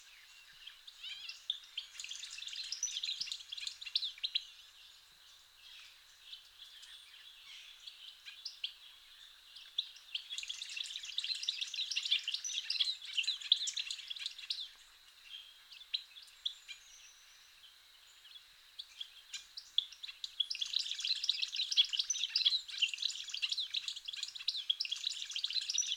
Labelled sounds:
Elegant Euphonia (Chlorophonia elegantissima)
- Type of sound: song
- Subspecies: elegantissima
- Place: Аројо Секо, Xico, Veracruz, Mexico
- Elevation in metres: 1400
- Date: 2021-01-18 08:00